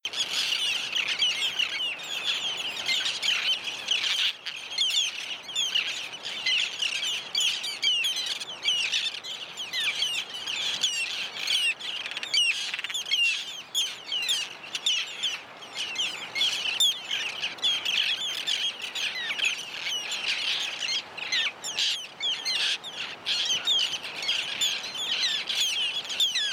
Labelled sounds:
Roseate Tern (Sterna dougallii)
- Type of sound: alarm call, call, flight call
- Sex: female, male
- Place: Bird Island, South Africa
- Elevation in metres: 10
- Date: 2015-08-10 12:00
- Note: Mixed calls from adults and juveniles from within a breeding colony of about 100 pairs